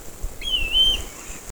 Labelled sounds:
Grey Plover (Pluvialis squatarola)
- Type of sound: call
- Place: Östersund Municipality, Jamtland County, Sweden
- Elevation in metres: 380
- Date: 2021-10-04 18:00
- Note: flying over me a couple of times. at a lake with shallow water